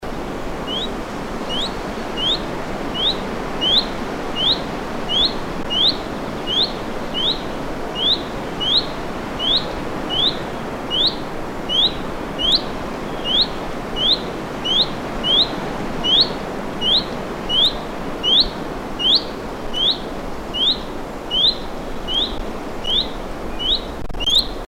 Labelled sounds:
Common Chiffchaff (Phylloscopus collybita)
- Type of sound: alarm call
- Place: Hallands Väderö, Sweden
- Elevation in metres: 5
- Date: 2020-05-15 15:41